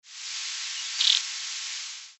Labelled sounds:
Bearded Tachuri (Polystictus pectoralis)
- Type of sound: call
- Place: Gualeguaychu, Entre Rios, Argentina
- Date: 1997-12-07